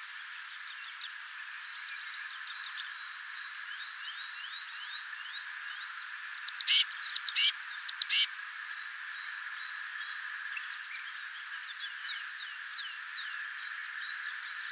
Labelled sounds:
Great Tit (Parus major)
- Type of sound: call